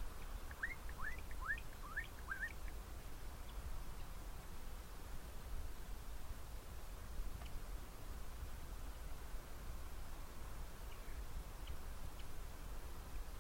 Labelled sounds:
Bokmakierie (Telophorus zeylonus)
- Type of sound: call